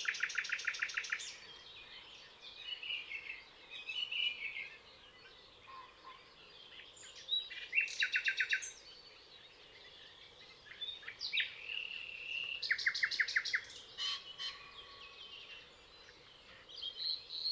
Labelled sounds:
Common Nightingale (Luscinia megarhynchos)
- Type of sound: song